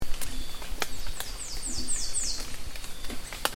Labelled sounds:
Golden-crowned Warbler (Basileuterus culicivorus)
- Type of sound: song
- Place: Sabanalarga, Antioquia, Colombia
- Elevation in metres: 1000
- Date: 2017-06-15 07:00
- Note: One male seen and heard on understory in forest edge of premontane forest. Recording distance was 10 meters